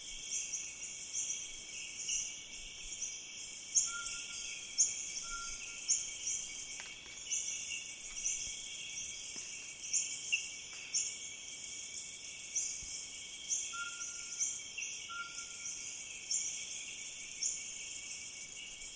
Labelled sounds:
Mountain Scops Owl (Otus spilocephalus)
- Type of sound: song
- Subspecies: vandewateri
- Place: Mount Kerinci, West Sumatra, Sumatra, Indonesia
- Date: 2014-06-24